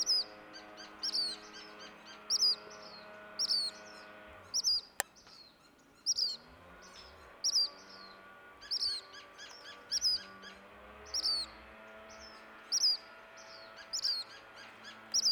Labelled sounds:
Black Phoebe (Sayornis nigricans)
- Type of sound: song